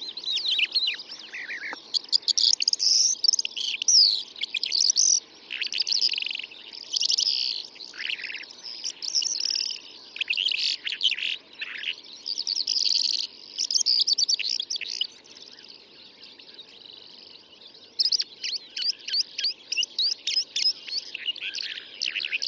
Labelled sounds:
Calandra Lark (Melanocorypha calandra)